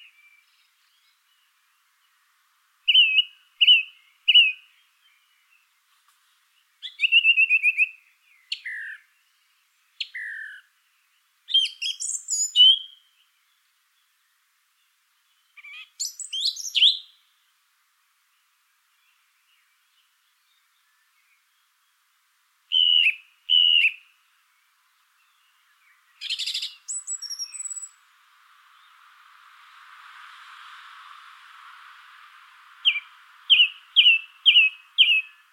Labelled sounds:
Song Thrush (Turdus philomelos)
- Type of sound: song